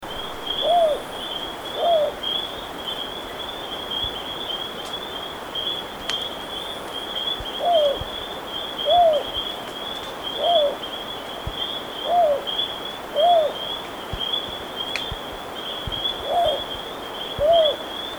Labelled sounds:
Rufous-banded Owl (Strix albitarsis)
- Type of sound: call
- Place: El Jardin, Peru
- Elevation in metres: 2900
- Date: 2016-10-03 20:30